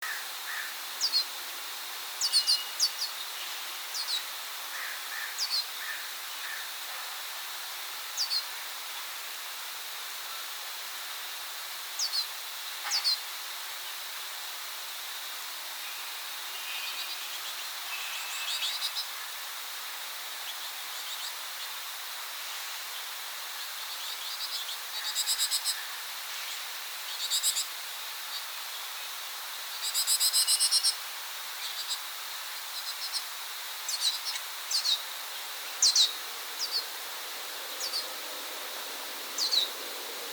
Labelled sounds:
Lesser Goldfinch (Spinus psaltria)
- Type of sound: call
- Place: 2310 North Wygant Street, North Portland, Multnomah County, Oregon, United States
- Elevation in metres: 60
- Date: 2018-08-14 10:12